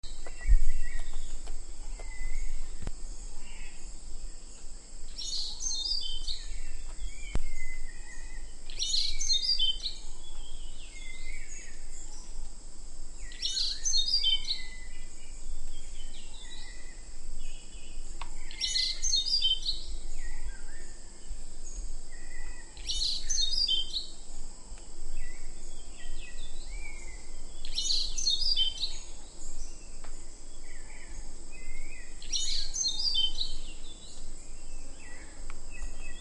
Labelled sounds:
Black-headed Nightingale-Thrush (Catharus mexicanus)
- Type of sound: song
- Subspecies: mexicanus
- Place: Mexico Ruiz Cortinez Road, San Andres Tuxtla, Veracruz, Mexico
- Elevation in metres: 1000
- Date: 2007-06-09 12:45